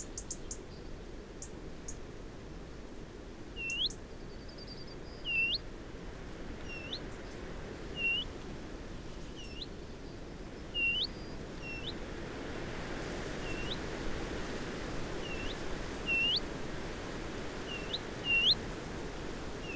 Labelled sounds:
Willow Warbler (Phylloscopus trochilus)
- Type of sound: call